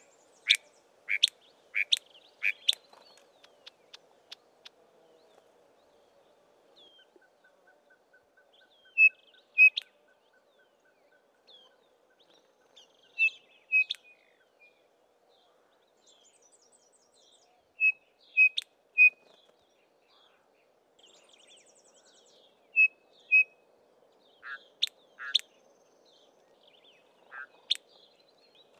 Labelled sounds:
Chinspot Batis (Batis molitor)
- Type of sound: song